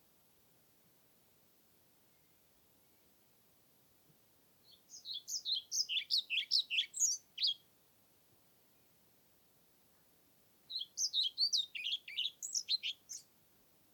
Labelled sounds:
European Pied Flycatcher (Ficedula hypoleuca)
- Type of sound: song